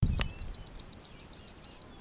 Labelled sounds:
Yellow-crowned Bishop (Euplectes afer)
- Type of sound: song
- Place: Nairobi, Nairobi, Kenya
- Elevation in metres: 1600
- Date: 2015-05-31 15:00